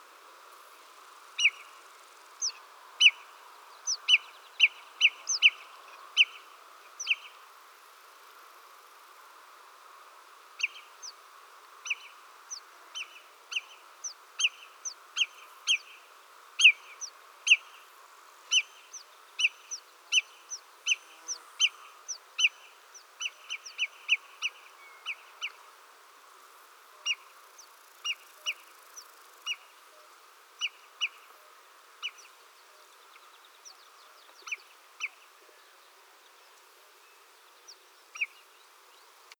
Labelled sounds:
Common Greenshank (Tringa nebularia)
- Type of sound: call